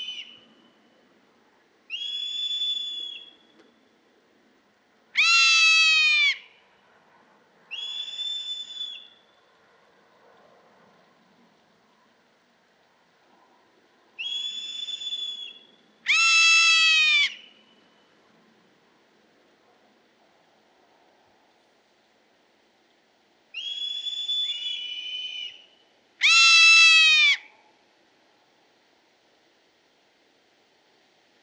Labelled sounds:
Rough-legged Buzzard (Buteo lagopus)
- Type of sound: alarm call